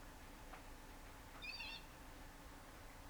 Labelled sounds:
Eurasian Coot (Fulica atra)
- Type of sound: nocturnal flight call
- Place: Minnertsga, Waadhoeke, Friesland, Netherlands
- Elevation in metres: 0
- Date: 2021-10-08 06:30
- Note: Hi there, Need some help..i have no idea.. Thanks in advance!